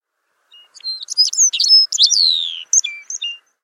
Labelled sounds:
Lapland Longspur (Calcarius lapponicus)
- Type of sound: song
- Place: Stekenjokk, Lappland, Sweden
- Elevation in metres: 800
- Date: 2016-06-13 08:30